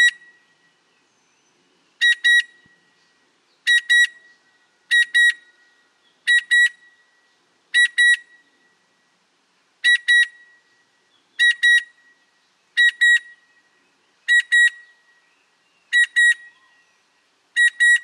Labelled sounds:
Chestnut-winged Cuckoo (Clamator coromandus)